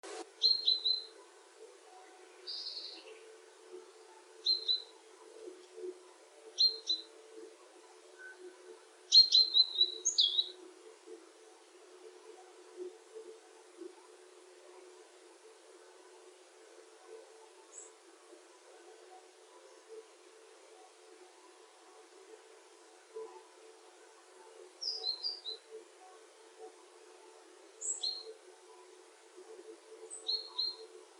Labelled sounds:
Great Tit (Parus major)
- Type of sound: call
- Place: Augsburg, Siebenbrunn-Süd north, Germany
- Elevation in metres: 500
- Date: 2017-10-15 09:30